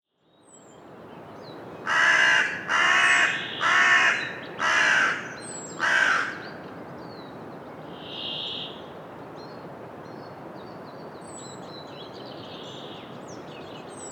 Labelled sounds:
Hooded Crow (Corvus cornix)
- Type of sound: call
- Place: Berg Municipality, Jamtland County, Sweden
- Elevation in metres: 750
- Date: 2022-06-01 04:30